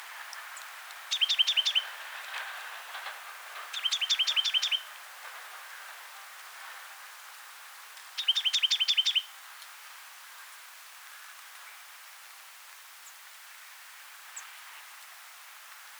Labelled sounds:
Juniper Titmouse (Baeolophus ridgwayi)
- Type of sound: call, song
- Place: Mount Byrant, Klamath County, Oregon, United States
- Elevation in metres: 1500
- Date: 2022-06-04 12:42